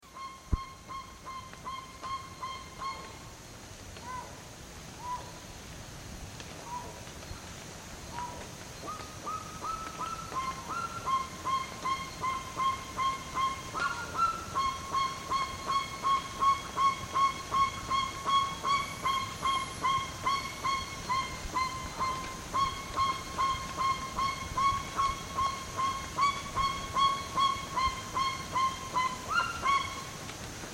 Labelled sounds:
Crested Guan (Penelope purpurascens)
- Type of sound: call
- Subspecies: brunnescens
- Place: Santa Cruzita, Guatopo NP, Miranda, Venezuela
- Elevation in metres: 400
- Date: 1984-04-20